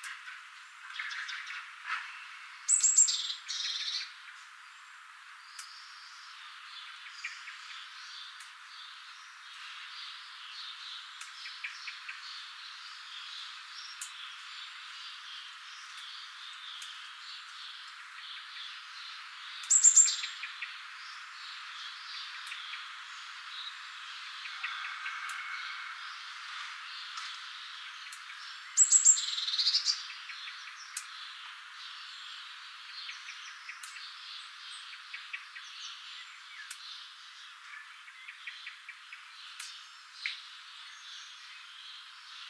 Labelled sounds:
Eurasian Blue Tit (Cyanistes caeruleus)
- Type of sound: 'alarm angry'